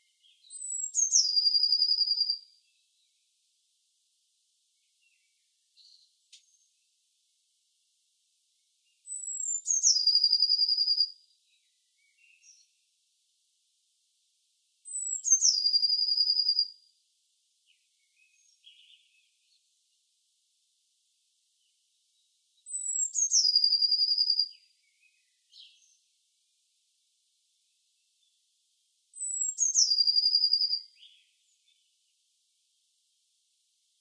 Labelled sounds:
Eurasian Blue Tit (Cyanistes caeruleus)
- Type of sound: song